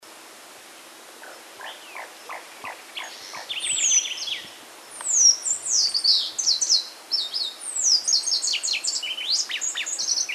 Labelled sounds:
Shiny Cowbird (Molothrus bonariensis)
- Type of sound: call, song
- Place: Parque Nacional Cavernas do Peruaçu, Januária, Minas Gerais, Brazil
- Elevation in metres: 750
- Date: 2003-08-06 9:10
- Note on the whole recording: DCB 454-3, perched